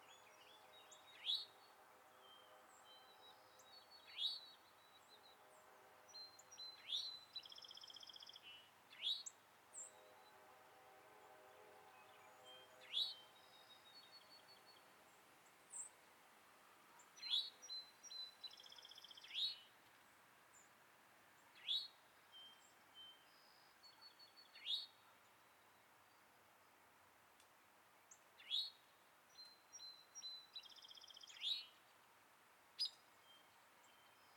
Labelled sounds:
Eastern Towhee (Pipilo erythrophthalmus)
- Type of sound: call, song
- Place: Pittsburgh, Allegheny County, Pennsylvania, United States
- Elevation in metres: 260
- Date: 2020-03-29 08:30